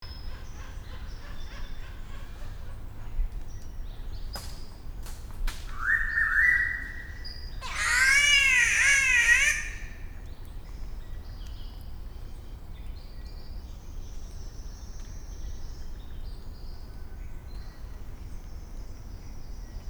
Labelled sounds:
Green Catbird (Ailuroedus crassirostris)
- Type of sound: song
- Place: Lamington National Park (near O'reilly), Queensland, Australia
- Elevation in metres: 900
- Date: 2011-10-22 14:00